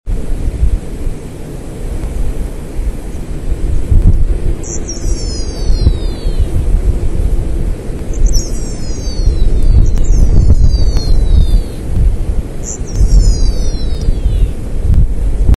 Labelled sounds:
Yellowish Pipit (Anthus lutescens)
- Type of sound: song
- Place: Salto, Uruguay
- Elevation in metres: 120
- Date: 2013-11-23 10:30